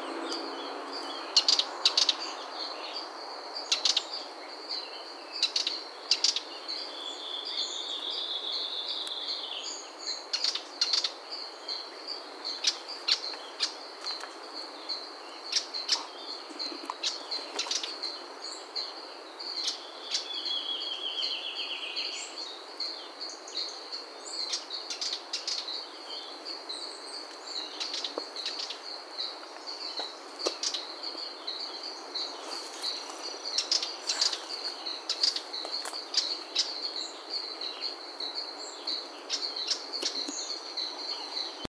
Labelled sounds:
Malagasy Brush Warbler (Nesillas typica)
- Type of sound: song?